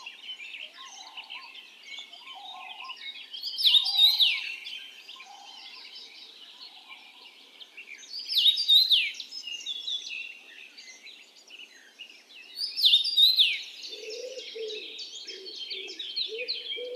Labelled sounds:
Common Rosefinch (Carpodacus erythrinus)
- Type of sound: song